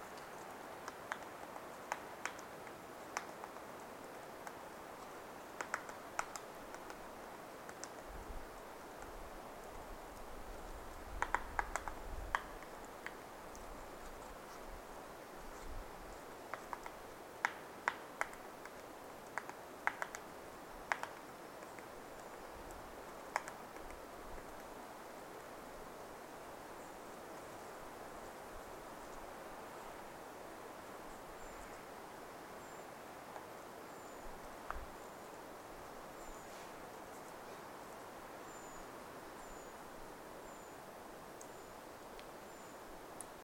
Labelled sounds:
Eurasian Three-toed Woodpecker (Picoides tridactylus)